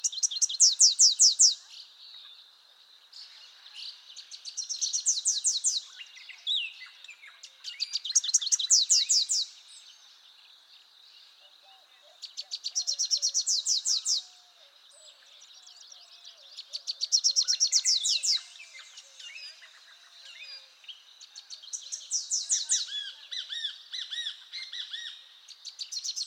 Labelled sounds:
Rufous-capped Warbler (Basileuterus rufifrons)
- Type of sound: song
- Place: San Agustín Etla, San Pablo Etla, Oaxaca, Mexico
- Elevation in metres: 1700
- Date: 2021-06-08 07:30